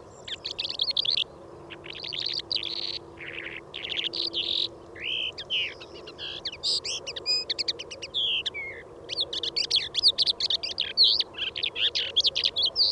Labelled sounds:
Calandra Lark (Melanocorypha calandra)